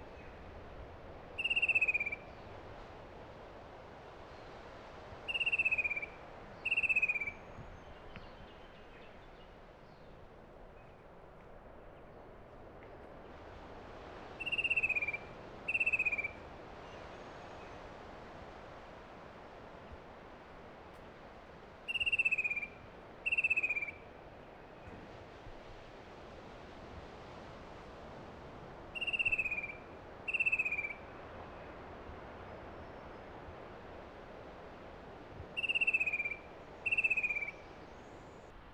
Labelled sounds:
Fan-tailed Cuckoo (Cacomantis flabelliformis)
- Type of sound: call